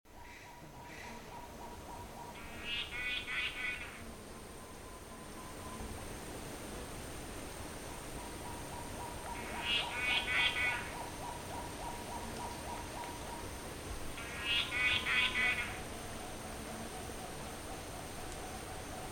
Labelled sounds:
Saffron-crested Tyrant-Manakin (Neopelma chrysocephalum)
- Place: PNN Chiribiquete, cunaré- Amú, Colombia
- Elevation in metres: 350
- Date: 2001-01-02